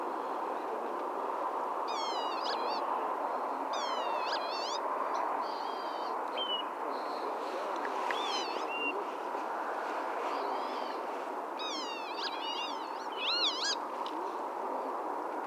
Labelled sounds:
Northern Lapwing (Vanellus vanellus)
- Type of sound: flight call, song
- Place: Etang de Goulven, Finistère, France
- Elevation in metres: 0
- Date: 2024-01-27 11:30
- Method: in the hand